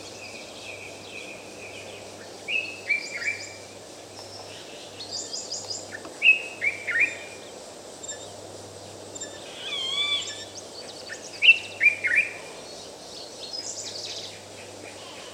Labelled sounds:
Golden-tailed Woodpecker (Campethera abingoni)
- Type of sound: call